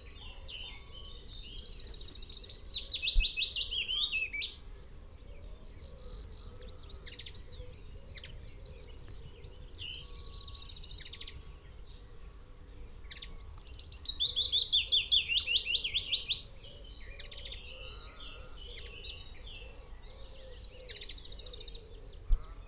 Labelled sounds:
Willow Warbler (Phylloscopus trochilus)
- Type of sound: song